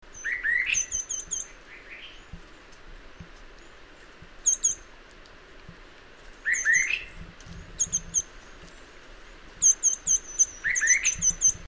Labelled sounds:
Streak-breasted Scimitar Babbler (Pomatorhinus ruficollis)
- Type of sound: call
- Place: Hilley, Sikkim, India
- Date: 2006-01-25